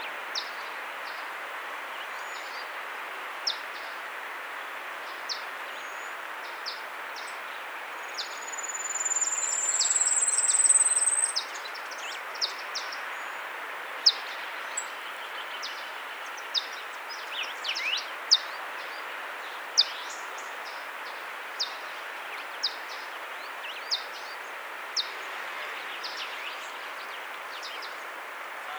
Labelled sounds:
Brown-capped Whitestart (Myioborus brunniceps)